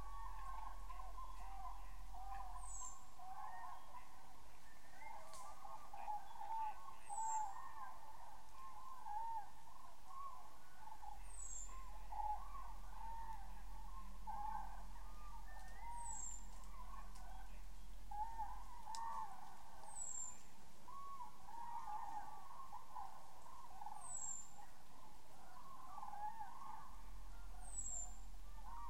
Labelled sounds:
Common Blackbird (Turdus merula)
- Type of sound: alarm call